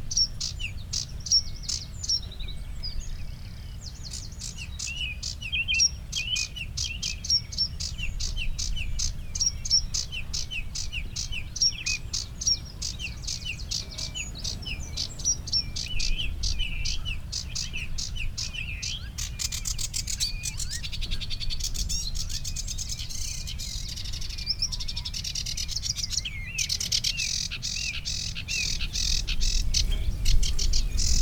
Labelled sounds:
Sedge Warbler (Acrocephalus schoenobaenus)
- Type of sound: song